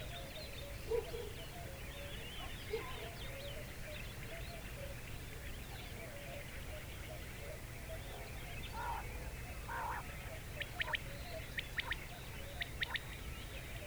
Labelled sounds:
Common Quail (Coturnix coturnix)
- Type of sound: song